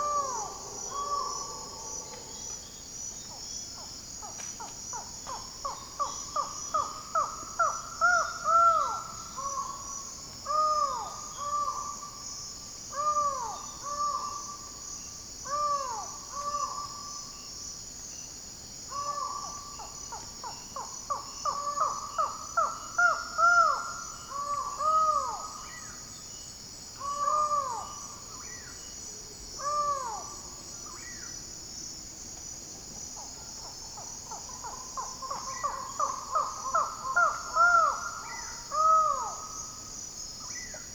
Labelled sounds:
Collared Forest Falcon (Micrastur semitorquatus)
- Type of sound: duet